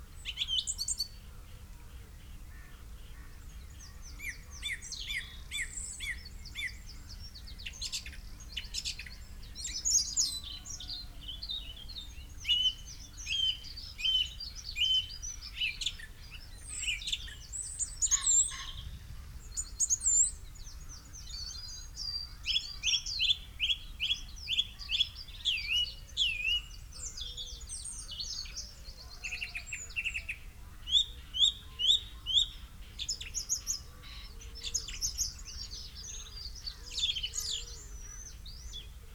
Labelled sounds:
Song Thrush (Turdus philomelos)
- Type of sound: song